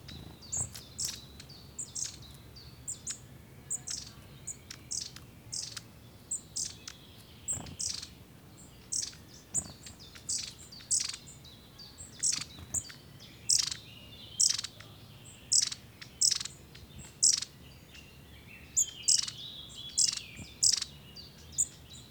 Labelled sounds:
Long-tailed Tit (Aegithalos caudatus)